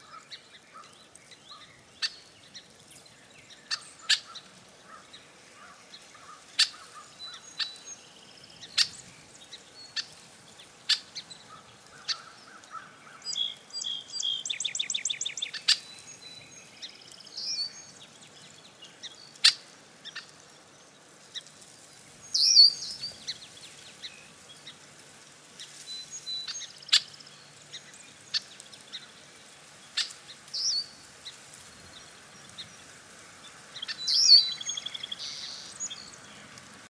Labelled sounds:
Red-winged Blackbird (Agelaius phoeniceus)
- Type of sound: call